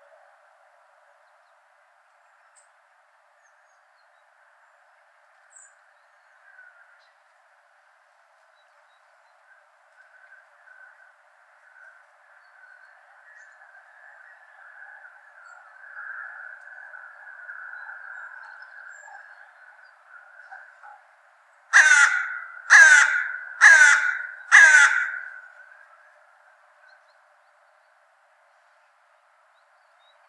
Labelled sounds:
Carrion Crow (Corvus corone)
- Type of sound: call